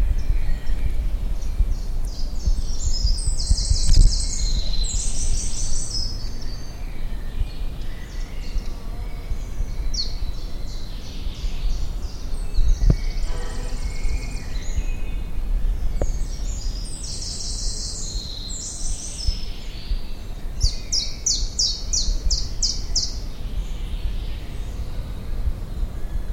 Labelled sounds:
Common Chiffchaff (Phylloscopus collybita)